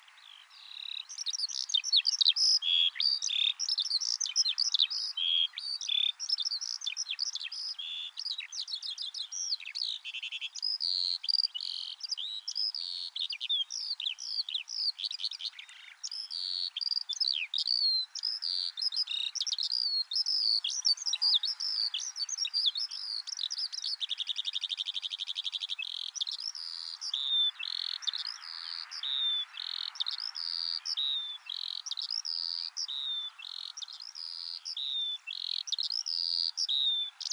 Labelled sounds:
Eurasian Skylark (Alauda arvensis)
- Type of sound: song
- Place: Réserve du GONm (near Saint-Sylvain), Calvados, Normandy, France
- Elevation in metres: 60
- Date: 2024-04-11 19:29